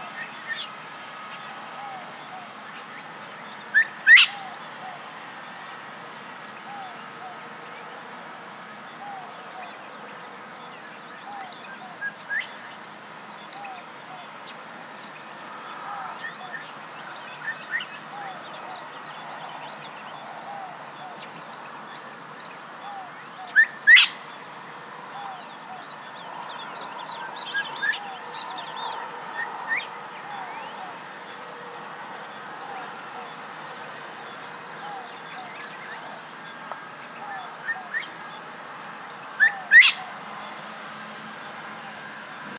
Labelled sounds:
Crested Bobwhite (Colinus cristatus)
- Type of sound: song